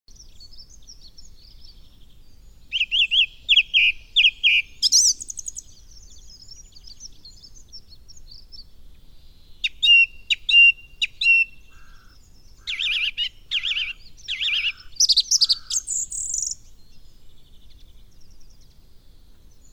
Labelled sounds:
Song Thrush (Turdus philomelos)
- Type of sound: song
- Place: North-East of Montigny Normanndy, France
- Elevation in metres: 200
- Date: 2010-07-11
- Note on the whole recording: part of an almost 7minute recording